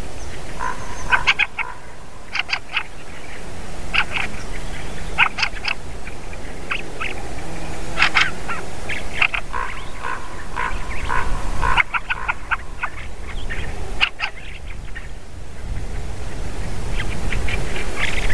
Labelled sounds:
Fieldfare (Turdus pilaris)
- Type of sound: song